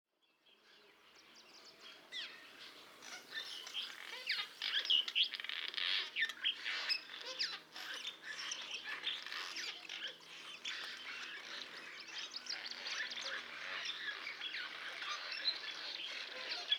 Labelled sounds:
American Cliff Swallow (Petrochelidon pyrrhonota)
- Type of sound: call
- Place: Teller road, Nome, Alaska, United States
- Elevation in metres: 10
- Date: 2017-06-06 10:34